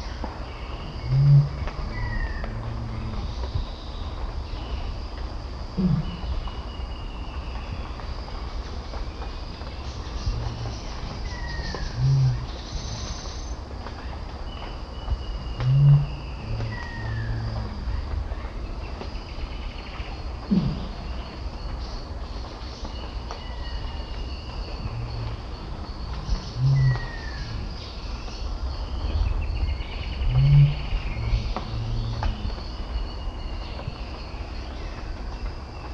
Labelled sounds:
Razor-billed Curassow (Mitu tuberosum)
- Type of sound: song